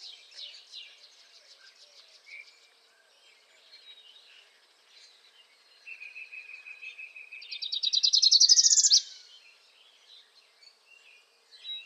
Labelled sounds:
Tropical Parula (Setophaga pitiayumi)
- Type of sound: song